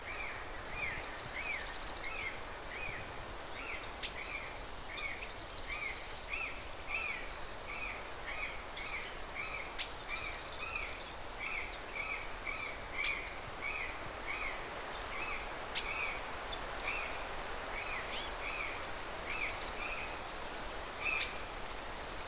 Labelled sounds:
Striolated Tit-Spinetail (Leptasthenura striolata)
- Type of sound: song
- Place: Aparados da Serra, Rio Grande do Sul, Brazil
- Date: 2005-08-06 07:30
- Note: ID certainty 100%. (Archiv. tape 381 side A track 24 seq. B)